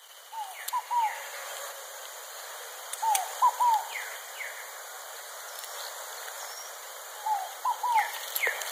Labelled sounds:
Scaled Dove (Columbina squammata)
- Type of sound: call
- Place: Cristalino Jungle Lodge, MT, Brazil
- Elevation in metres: 260
- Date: 2017-08-24 08:00